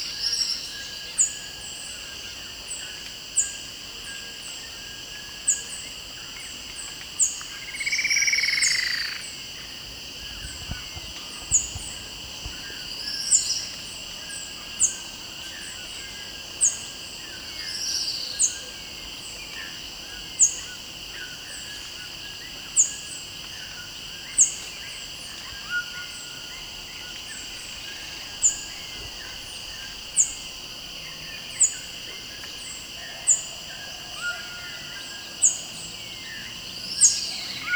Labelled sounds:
Spot-backed Antwren (Herpsilochmus dorsimaculatus)
- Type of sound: song